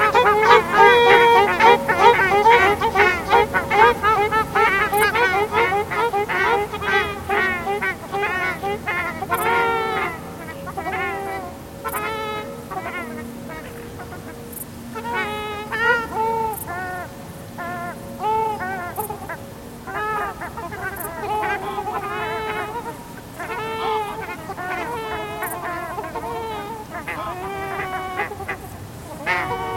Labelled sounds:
Ruddy Shelduck (Tadorna ferruginea)